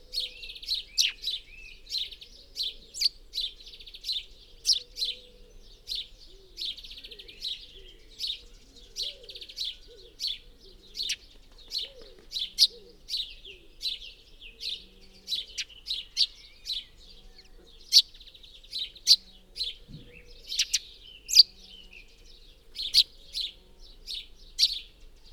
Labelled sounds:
Eurasian Tree Sparrow (Passer montanus)